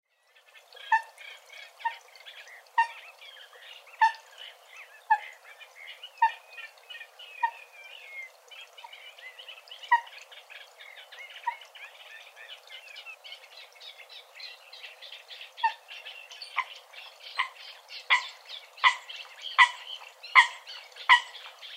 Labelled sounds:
Eurasian Coot (Fulica atra)
- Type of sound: call
- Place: Buytenpark west, Zoetermeer, ZH, Netherlands
- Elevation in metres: -5
- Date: 2013-08-05 05:10